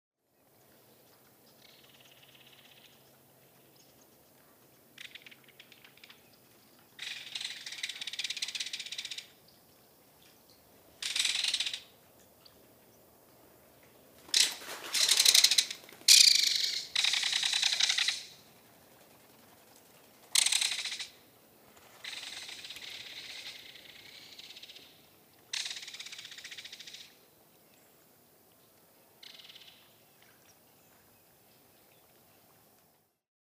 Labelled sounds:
Belted Kingfisher (Megaceryle alcyon)
- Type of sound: flight call
- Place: Salt Lake WMA, Mims, Brevard County, Florida, United States
- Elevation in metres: 0
- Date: 2017-12-05 07:05
- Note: pair in chase, they interacted near me